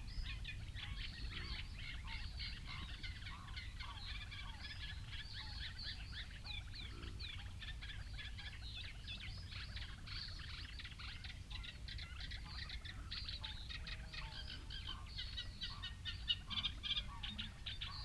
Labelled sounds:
Eurasian Bittern (Botaurus stellaris)
- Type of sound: song